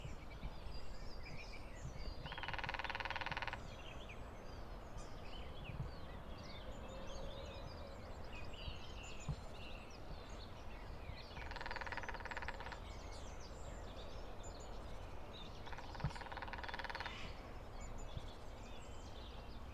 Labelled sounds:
Lesser Spotted Woodpecker (Dryobates minor)
- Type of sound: drumming
- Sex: male
- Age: adult
- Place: Lübarser Wiesen, Berlin, Germany
- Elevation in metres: 40
- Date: 2023-03-20 06:45